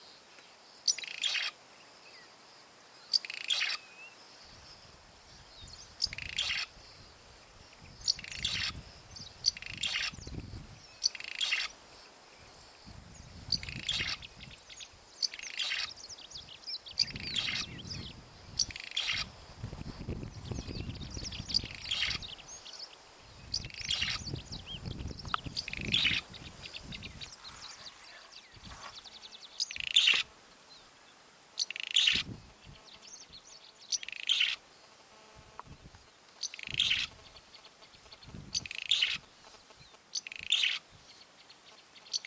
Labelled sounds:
Long-tailed Fiscal (Lanius cabanisi)
- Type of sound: song
- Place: Nairobi, Nairobi, Kenya
- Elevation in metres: 1600
- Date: 2015-05-31 15:30
- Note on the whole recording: At least 50 Long-tailed Fiscal Shrikes seen in 5 hours